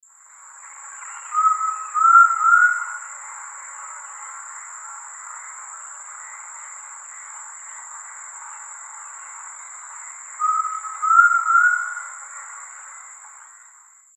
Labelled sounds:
Undulated Tinamou (Crypturellus undulatus)
- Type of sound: song
- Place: Punto Alto, Alto Paraguay, Paraguay
- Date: 2003-01-13